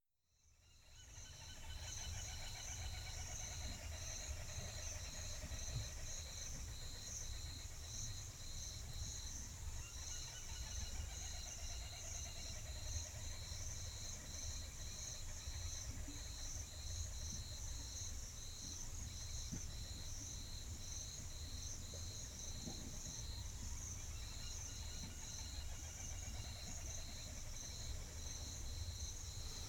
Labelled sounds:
Three-banded Courser (Rhinoptilus cinctus)
- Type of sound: call, song
- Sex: male
- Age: adult
- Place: Mfuwe Lodge, South Luangwa National Park, Zambia
- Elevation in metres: 550
- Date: 2022-05-17 23:15
- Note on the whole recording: A number of birds vocalizing during the night. Slight normalization of recording. Insects can be heard throughout; Hippos may also be heard feeding on aquatic plants growing in lagoon, while one vocalizes loudly in mid-recording, and is answered soon afterwards by another Hippo further away